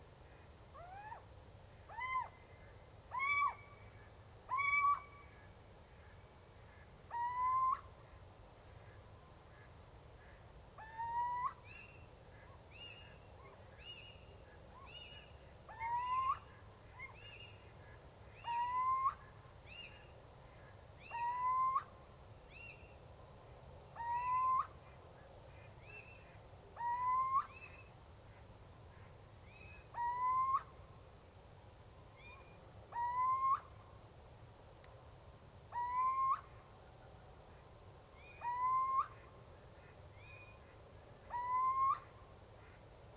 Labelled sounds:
Little Owl (Athene noctua)
- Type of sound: call, song
- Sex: female, male
- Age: adult, nestling
- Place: Bernissart, Hainaut, Wallonie, Belgium
- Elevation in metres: 20
- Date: 2018-04-06 22:00
- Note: EM 172 + ZOOM H5 placed near the nest